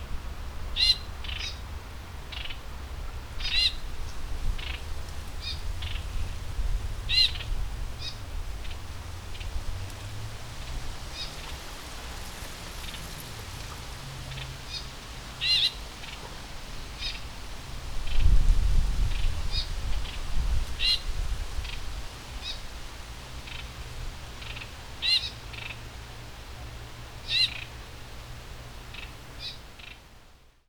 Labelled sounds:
Great Reed Warbler (Acrocephalus arundinaceus)